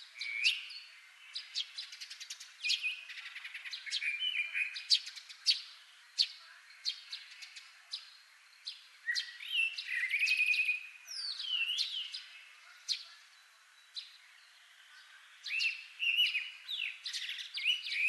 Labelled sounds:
Eurasian Tree Sparrow (Passer montanus)